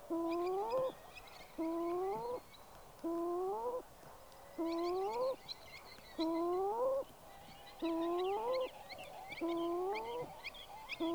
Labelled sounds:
Common Diving Petrel (Pelecanoides urinatrix)
- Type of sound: song